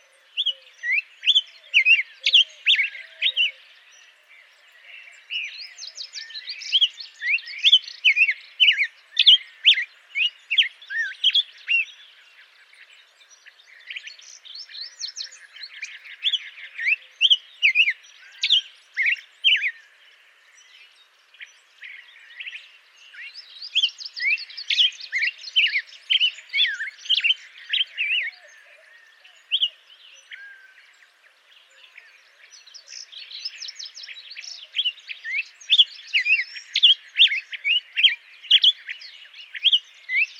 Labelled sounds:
Black-headed Grosbeak (Pheucticus melanocephalus)
- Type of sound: song